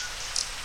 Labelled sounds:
Amethyst Woodstar (Calliphlox amethystina)
- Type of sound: call
- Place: La Sirena, El Palmar, Bolivar, Venezuela
- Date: 2003-08-05 17:00
- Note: ID certainty 90%. (Archiv. tape 176 side A track 29 seq. B)